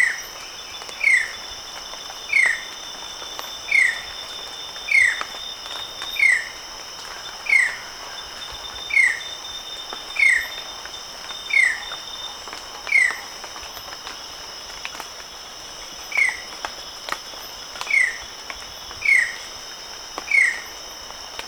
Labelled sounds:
Hombron's Kingfisher (Actenoides hombroni)
- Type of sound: call